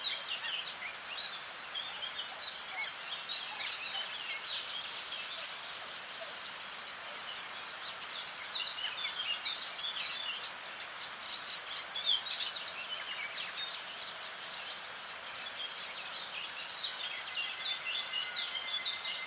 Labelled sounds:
Eastern Olivaceous Warbler (Iduna pallida)
- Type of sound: song
- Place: Limni Agias, Chania, Crete, Greece
- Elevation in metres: 40
- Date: 2013-05-06 06:00
- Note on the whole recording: Along the shore of the lake